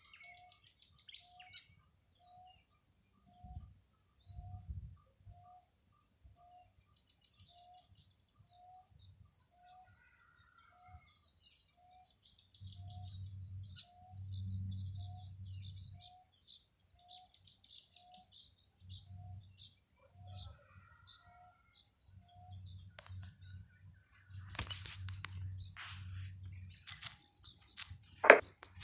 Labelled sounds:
Red-chested Flufftail (Sarothrura rufa)
- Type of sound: call